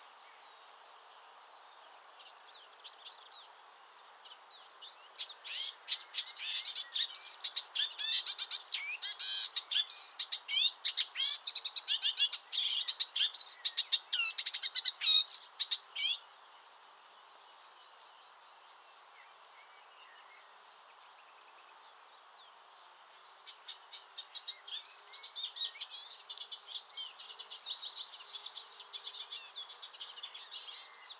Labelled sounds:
Western Olivaceous Warbler (Iduna opaca)
- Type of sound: song
- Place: charca de diego puertas, los palacios, sevilla, andalucía, Spain
- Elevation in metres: 10
- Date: 2018-05-04 21:30